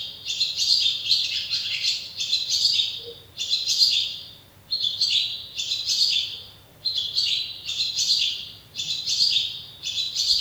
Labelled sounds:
Barn Swallow (Hirundo rustica)
- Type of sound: song